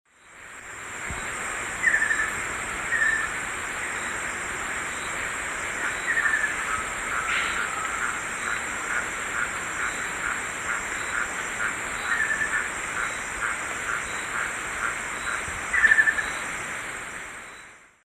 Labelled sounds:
Black-fronted Nunbird (Monasa nigrifrons)
- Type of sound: call
- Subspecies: nigrifrons
- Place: Sucumbíos: 'La Selva Jungle Lodge', n bank Río Napo, Ecuador
- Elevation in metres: 220